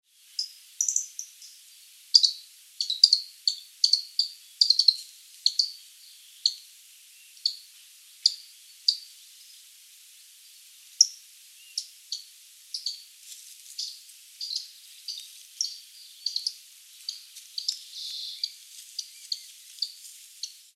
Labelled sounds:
White-throated Treerunner (Pygarrhichas albogularis)
- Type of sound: song
- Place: Termas de Chillan, VIII Region, Chile
- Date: 2004-11-19